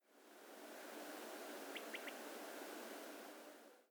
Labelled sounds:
Common Quail (Coturnix coturnix)
- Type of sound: flight call, nocturnal flight call, song
- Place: Tychy Hetmańska (near Tychy), Tychy, śląskie, Poland
- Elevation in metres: 260
- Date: 2020-05-25 01:44